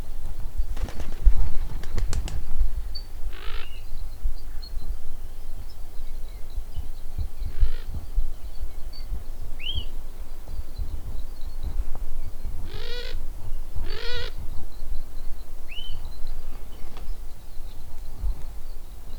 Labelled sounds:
Band-tailed Pigeon (Patagioenas fasciata)
- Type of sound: song
- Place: Cotapata, La Paz, BO, Bolivia
- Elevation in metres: 3100
- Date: 2005-01-12 06:56
- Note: Habitat: Cloudforest. Weather: Clear. Perch height: 10 to 20m. Distance to observer: in flightm. Id-ed by: Sight. Sex of main vocalizer: ?. Number vocalizing: 1